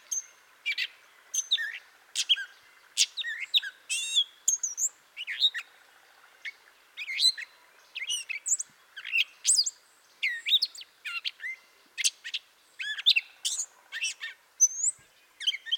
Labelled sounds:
Grey Catbird (Dumetella carolinensis)
- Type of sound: song